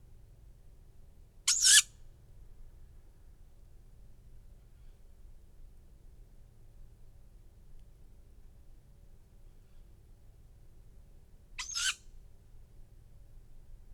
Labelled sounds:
Tawny Owl (Strix aluco)
- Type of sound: call
- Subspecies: sylvatica
- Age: juvenile
- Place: Ryedale District (near Helperthorpe), North Yorkshire, England, United Kingdom
- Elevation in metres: 80
- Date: 2012-08-09 22:49
- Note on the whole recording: Tawny owl call ... not filtered ... parabolic ... two tawny owl fledgling calling